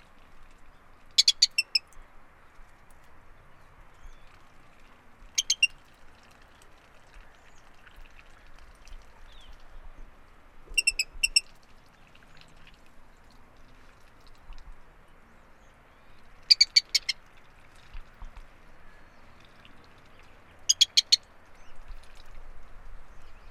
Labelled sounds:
Virginia Rail (Rallus limicola)
- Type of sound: call